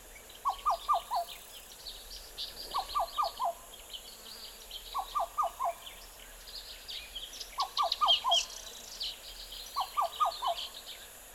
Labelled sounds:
Madagascar Cuckoo (Cuculus rochii)
- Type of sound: song